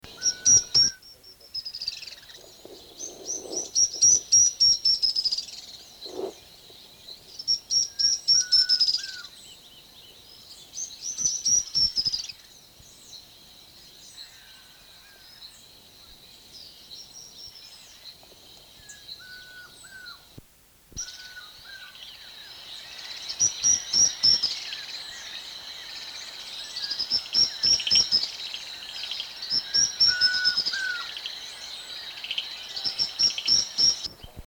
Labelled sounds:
Line-cheeked Spinetail (Cranioleuca antisiensis)
- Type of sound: song
- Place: Celica Mountains, near Celica, Ecuador
- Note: Previously published on AVoCet as AV10241. Certainty: 100%. ID determined by: not specifically indicated; recordist normally sees birds recorded and indicates if any question; matches XC cuts. GPS: Google Earth